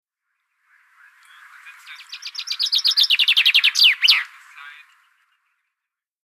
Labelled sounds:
Common Chaffinch (Fringilla coelebs)
- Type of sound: song
- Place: Doxa reservoir, Peloponnese, Peloponnisos Dytiki Ellada ke Ionio, Greece
- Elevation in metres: 900
- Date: 2013-04-26 11:00